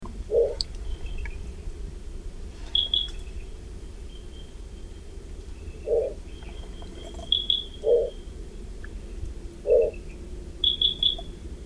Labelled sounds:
Rufous-banded Owl (Strix albitarsis)
- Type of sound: call
- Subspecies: albitarsis
- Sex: female, male
- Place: Refugio del Tororoy, above Guayabetal, Cundinamarca, Colombia
- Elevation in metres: 2200
- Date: 2022-04-22 05:38
- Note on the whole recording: The more distant bird, with which the recording begins, is believed to be the male. At some moment, the much closer bird, believed the female, pitches in as well. There was another male-type calling bird even further away